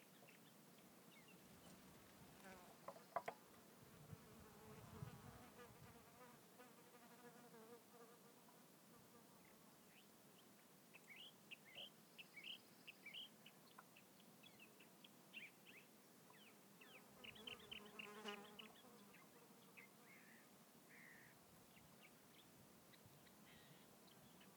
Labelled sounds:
California Thrasher (Toxostoma redivivum)
- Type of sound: song